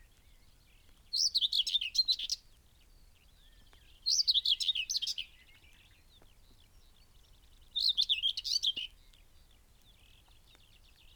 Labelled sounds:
Common Whitethroat (Curruca communis)
- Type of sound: song